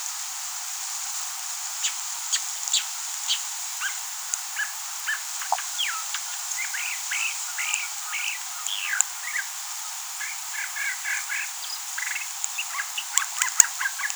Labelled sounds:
Northern Mockingbird (Mimus polyglottos)
- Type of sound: song
- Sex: male
- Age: adult
- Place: Watkins Lake State Park, Norvell Township (near Norvell), Jackson County, Michigan, United States
- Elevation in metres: 300
- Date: 2022-03-05 12:01
- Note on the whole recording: Recorded with Samsung S20 phone using Merlin app. Low frequency sounds (<2K) filtered with Raven, amplified with Audacity